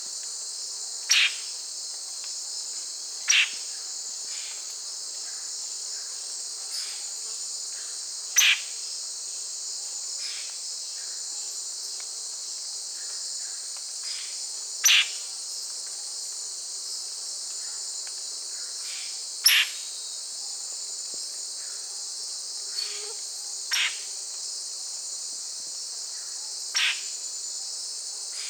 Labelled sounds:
Plain-brown Woodcreeper (Dendrocincla fuliginosa)
- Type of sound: call
- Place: Reserva Natural Palmarí, Rio Javarí, AM, Brazil
- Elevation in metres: 80
- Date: 2019-01-17 17:00